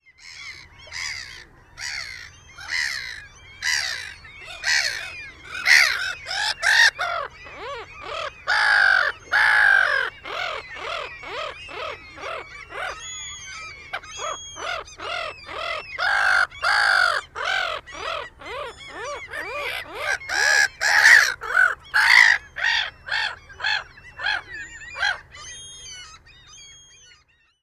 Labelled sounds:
Black-headed Gull (Chroicocephalus ridibundus)
- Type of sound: call
- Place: Lövöbådan, Västerbottens län, Sweden
- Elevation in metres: 0
- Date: 2020-04-22 06:30
- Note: Paired birds